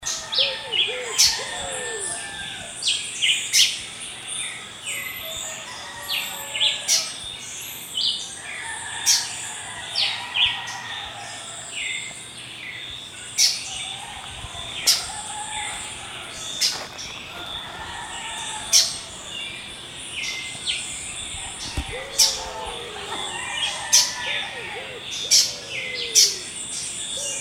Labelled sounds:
Puerto Rican Tanager (Nesospingus speculiferus)
- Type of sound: call
- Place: Hacienda Juanita's, W of Maricao, Puerto Rico
- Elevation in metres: 500
- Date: 2009-04-02 6:10
- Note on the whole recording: Natural calls from a single bird about 5-6m up in wooded edge of property